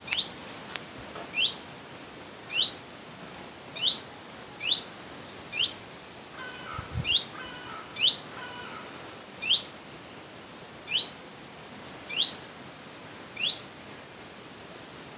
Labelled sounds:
Common Chiffchaff (Phylloscopus collybita)
- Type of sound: call
- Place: Terra Chá (near O Barreiro), Lugo, Galicia, Spain
- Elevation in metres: 420
- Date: 2023-02-19 15:30